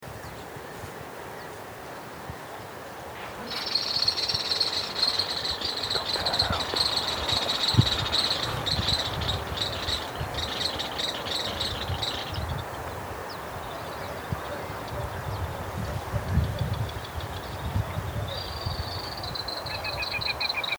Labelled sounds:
Bogota Rail (Rallus semiplumbeus)
- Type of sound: song
- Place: Gravilleras de Siechia (Municipio de Guasca), Cundinamarca, Colombia
- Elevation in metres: 2600
- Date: 2014-03-02 04:00